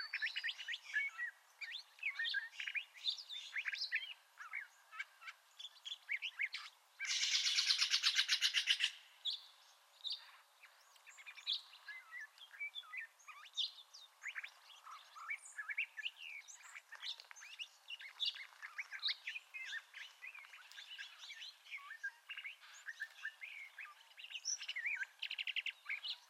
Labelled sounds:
Curve-billed Thrasher (Toxostoma curvirostre)